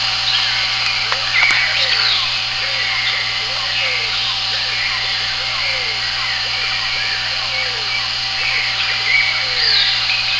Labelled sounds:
Red-billed Pigeon (Patagioenas flavirostris)
- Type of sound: song
- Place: Mexico Tamaulipas, Rancho del Cielo, Mexico
- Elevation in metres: 1280
- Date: 1983-06-08